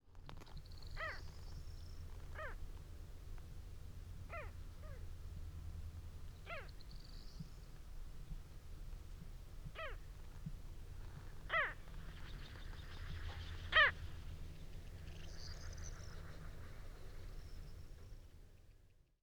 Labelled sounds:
Pin-tailed Sandgrouse (Pterocles alchata)
- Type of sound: call, flight call
- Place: Vega de Toledo (near San Martín de Montalbán), Toledo, Castilla-La Mancha, Spain
- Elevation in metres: 650
- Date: 2022-03-13 18:30